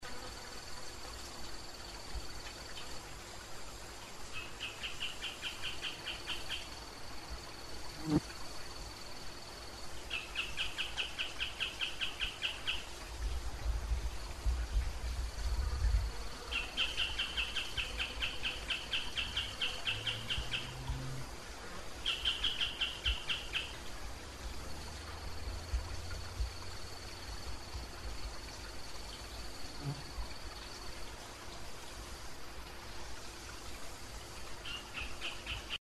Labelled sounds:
Bolivian Tapaculo (Scytalopus bolivianus)
- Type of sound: song
- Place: Apa Apa forest, near Chulumani, Bolivia
- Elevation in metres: 1800
- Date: 2006-04-18 12:00